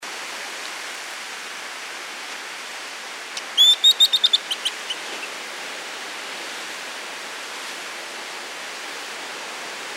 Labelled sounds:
Peruvian Seaside Cinclodes (Cinclodes taczanowskii)
- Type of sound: song
- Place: Pucusana, Lima, Peru
- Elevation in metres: 280
- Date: 2015-08-11 08:30
- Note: Short song while flying up to lookout perch atop sea cliffs in response to playback of self (XC267549)